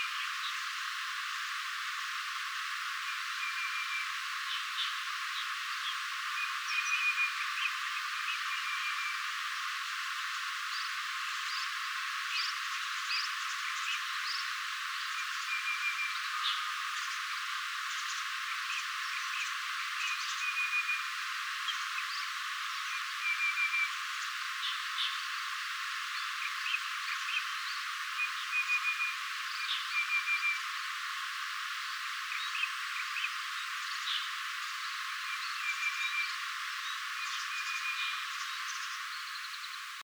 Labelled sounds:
Rufous-capped Babbler (Cyanoderma ruficeps)
- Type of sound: song